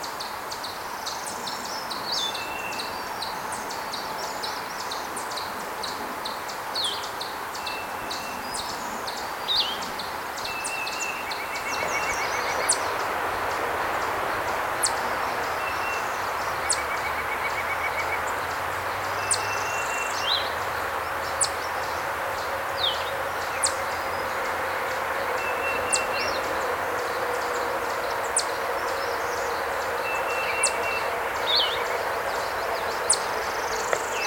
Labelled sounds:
Blue-headed Vireo (Vireo solitarius)
- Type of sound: song
- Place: New Jersey (near Mountainside), Union County, New Jersey, United States
- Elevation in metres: 100
- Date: 2020-05-08 07:30